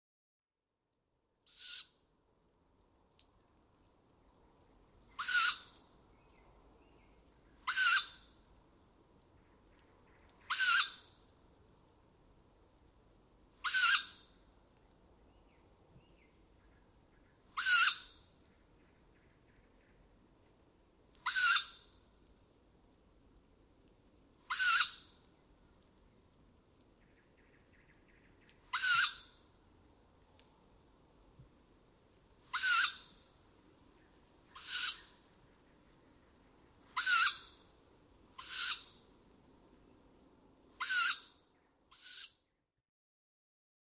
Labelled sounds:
Tawny Owl (Strix aluco)
- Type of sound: begging call
- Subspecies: aluco
- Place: Allerum, Skåne County, Sweden
- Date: 2014-05-15 23:30